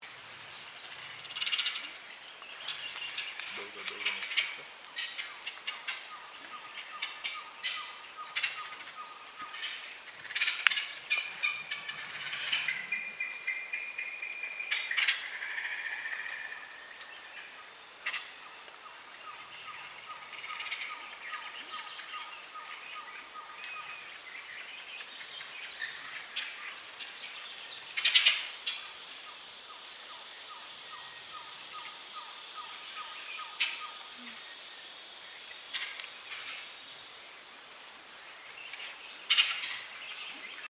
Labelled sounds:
Dark-winged Trumpeter (Psophia viridis)
- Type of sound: call
- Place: Cristalino Jungle Lodge, Alta Floresta, Mato Grosso, Brazil
- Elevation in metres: 260
- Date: 2018-08-06 10:00
- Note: Group of about 15 individuals about 150ft away in terra firme